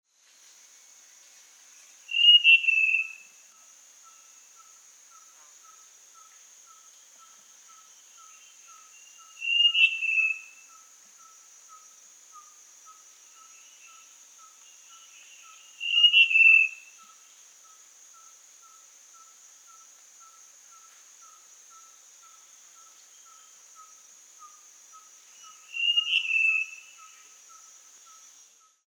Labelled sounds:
Grey-throated Tit-Flycatcher (Myioparus griseigularis)
- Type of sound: song
- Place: Kanyanchu, Kibale Forest, Uganda
- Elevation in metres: 1400
- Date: 2015-03-05 08:20
- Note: Singing from mid-level. Habitat: primary evergreen forest